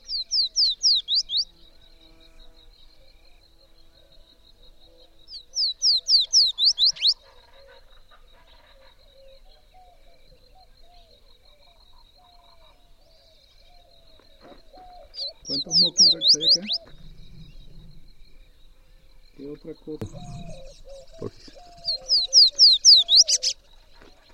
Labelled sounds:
Cinnamon-rumped Seedeater (Sporophila torqueola)
- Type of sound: song
- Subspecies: torqueola
- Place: Oaxaca, Teotitlan del Valle, Mexico
- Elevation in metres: 1700
- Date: 2015-06-28 08:00
- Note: Wildtronics Human voice